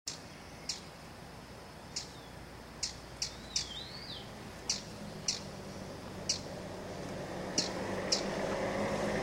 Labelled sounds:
Sunda Bush Warbler (Horornis vulcanius)
- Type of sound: call
- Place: Mt Kinabalu, Sabah, East Malaysia, Malaysia
- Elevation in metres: 4000
- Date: 2010-04-10 10:30
- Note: A bird calling from ferns